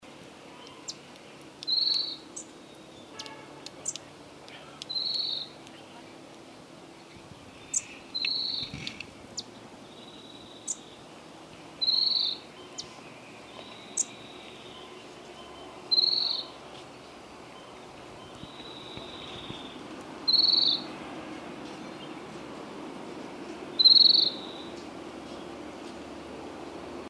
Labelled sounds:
Spectacled Fulvetta (Fulvetta ruficapilla)
- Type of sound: song
- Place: Xi Shan, Kunming, China
- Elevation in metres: 2100
- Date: 2008-05-20 10:44
- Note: Some filter applied to traffic in background